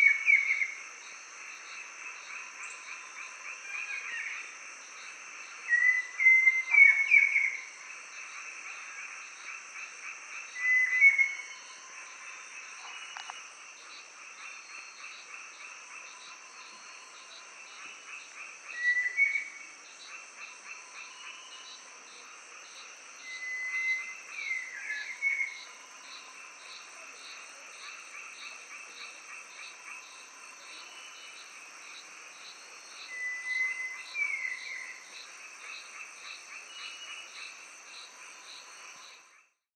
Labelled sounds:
Hook-billed Kingfisher (Melidora macrorrhina)
- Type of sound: song